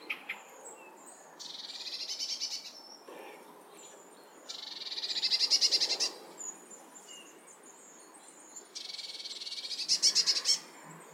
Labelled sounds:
Eurasian Blue Tit (Cyanistes caeruleus)
- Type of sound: alarm call
- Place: Bobingen / Schwettinger -in Bayern, Germany
- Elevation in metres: 516
- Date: 2018-10-02